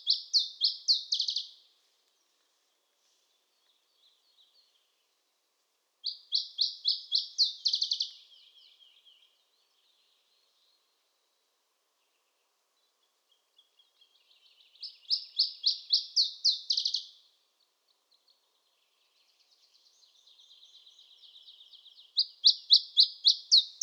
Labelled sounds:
Iberian Chiffchaff (Phylloscopus ibericus)
- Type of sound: song